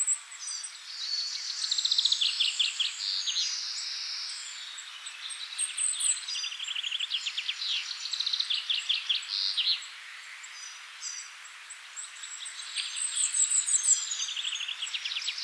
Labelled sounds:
Goldcrest (Regulus regulus)
- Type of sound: song